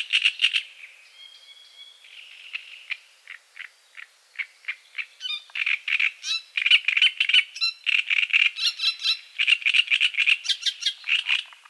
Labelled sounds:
Great Reed Warbler (Acrocephalus arundinaceus)
- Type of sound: song